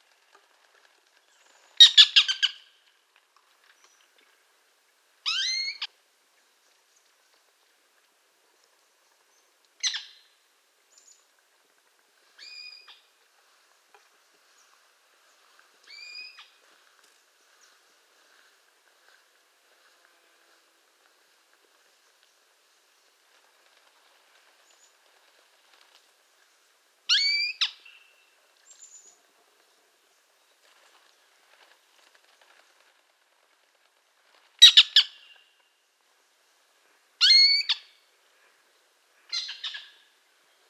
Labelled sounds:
Eared Quetzal (Euptilotis neoxenus)
- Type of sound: call